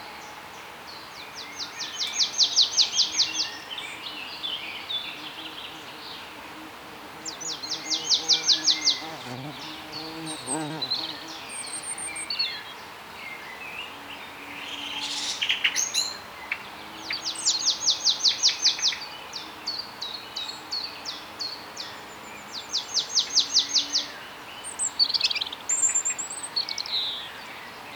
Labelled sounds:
Marsh Tit (Poecile palustris)
- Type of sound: song
- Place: Gemeinde Schlins (near Schlins), Feldkirch, Vorarlberg, Austria
- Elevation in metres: 550
- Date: 2021-04-11 12:00